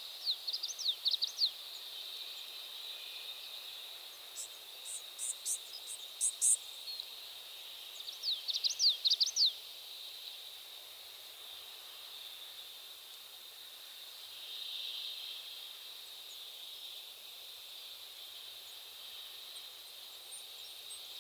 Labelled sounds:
Savannah Sparrow (Passerculus sandwichensis)